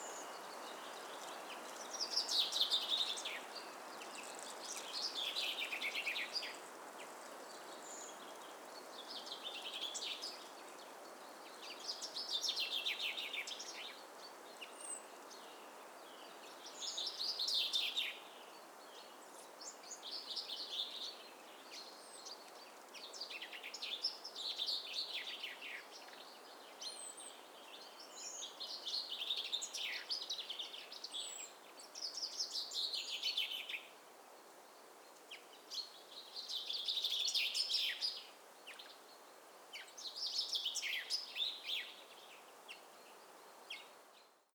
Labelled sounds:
Common Chaffinch (Fringilla coelebs)
- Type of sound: song